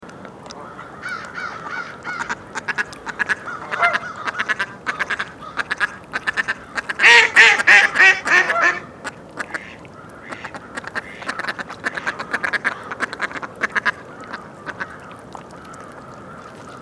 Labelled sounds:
Mallard (Anas platyrhynchos)
- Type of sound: call
- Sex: female
- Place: Powderhorn Park, Minneapolis, Hennepin, Minnesota, United States
- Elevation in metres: 260
- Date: 2012-11-14 14:00